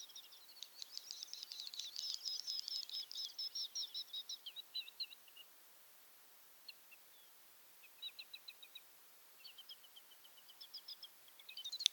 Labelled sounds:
Great Snipe (Gallinago media)
- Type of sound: song